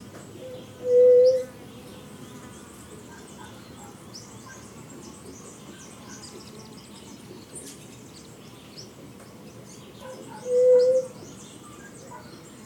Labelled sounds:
White-tipped Dove (Leptotila verreauxi)
- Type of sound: song
- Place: near Arnos Vale, Tobago, Trinidad & Tobago
- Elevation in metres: 30
- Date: 2013-05-09 07:30